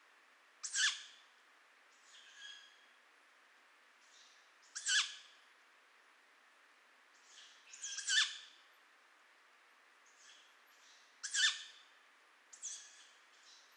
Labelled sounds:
Tawny Owl (Strix aluco)
- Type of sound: begging call